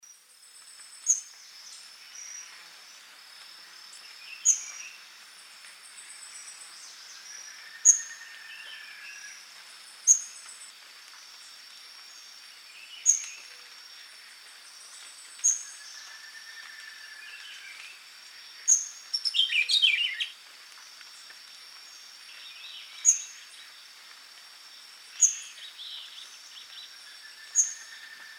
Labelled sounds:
Buff-throated Saltator (Saltator maximus)
- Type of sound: call, flight call, song
- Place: Fazenda Pedra Branca, Estação Ecológica de Murici, Murici, Alagoas, Brazil
- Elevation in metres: 420
- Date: 2017-09-08 5:11
- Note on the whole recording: DCB 737-2a